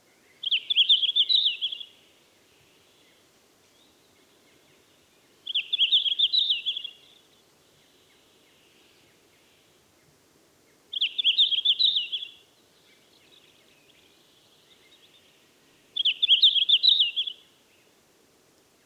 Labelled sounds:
Red-flanked Bluetail (Tarsiger cyanurus)
- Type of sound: song